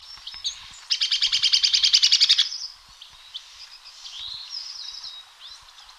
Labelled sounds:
Ladder-backed Woodpecker (Dryobates scalaris)
- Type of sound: call
- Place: Patagonia Lake State Park, AZ, United States
- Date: 2007-02-17 07:15
- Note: ID certainty 100%. (Archiv. tape 500 side A track 263 seq. A)